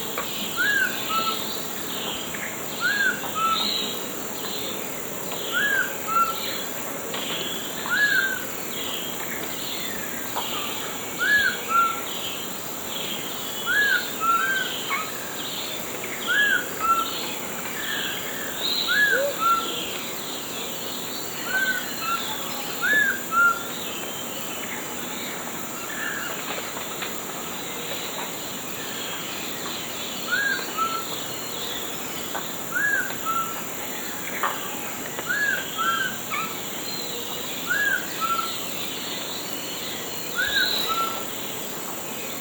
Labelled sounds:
Large-headed Flatbill (Ramphotrigon megacephalum)